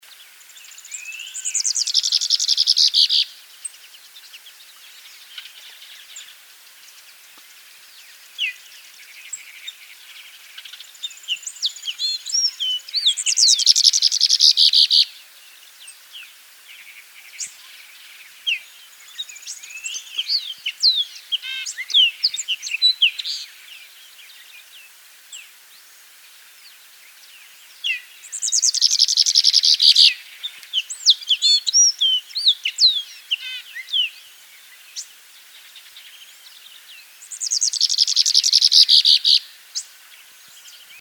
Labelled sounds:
Greenish Yellow Finch (Sicalis olivascens)
- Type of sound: song
- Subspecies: olivascens
- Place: Yavi, Jujuy, Argentina
- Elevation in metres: 3460
- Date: 2006-12-08 06:56